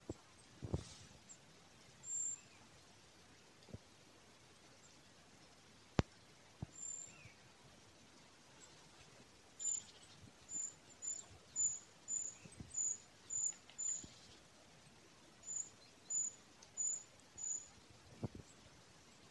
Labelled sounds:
Eurasian Treecreeper (Certhia familiaris)
- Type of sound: call
- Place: Zoljani, Općina Oprisavci, Brodsko-posavska županija, Croatia
- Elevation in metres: 90
- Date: 2021-02-01 10:30